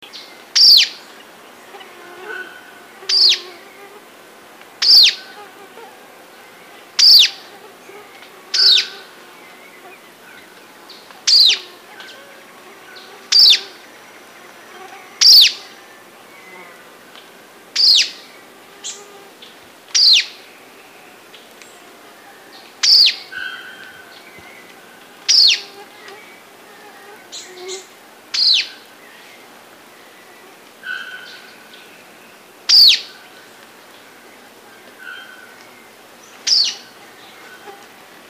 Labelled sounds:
Black-capped Foliage-gleaner (Philydor atricapillus)
- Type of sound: call
- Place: Brazil Reserva Volta Velha, Itapoá, SC, Brazil
- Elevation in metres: 10
- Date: 2008-12-26 08:50